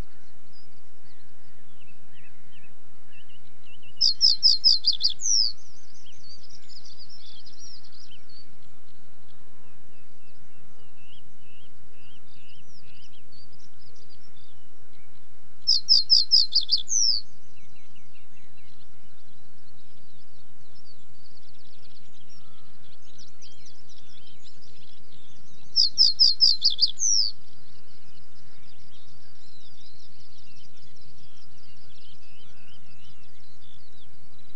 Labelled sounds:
Common Reed Bunting (Emberiza schoeniclus)
- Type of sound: song